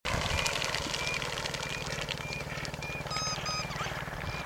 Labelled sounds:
Common Pochard (Aythya ferina)
- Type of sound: flight call
- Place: saldi pond, India
- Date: 2012-01-17